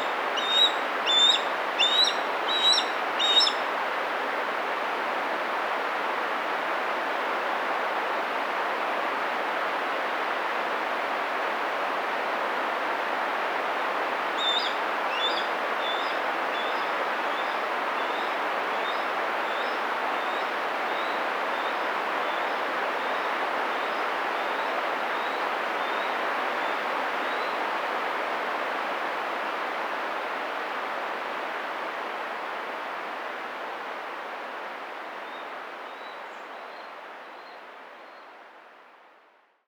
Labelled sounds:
Harris's Hawk (Parabuteo unicinctus)